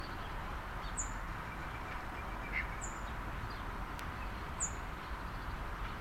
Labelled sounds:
Cirl Bunting (Emberiza cirlus)
- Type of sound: flight call
- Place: Arrondissement d'Orléans (near Chécy), Loiret, Centre-Val de Loire, France
- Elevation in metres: 110
- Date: 2023-12-20 10:00